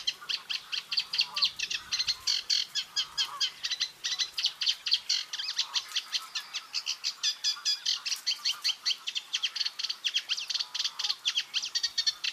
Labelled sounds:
Eurasian Reed Warbler (Acrocephalus scirpaceus)
- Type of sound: song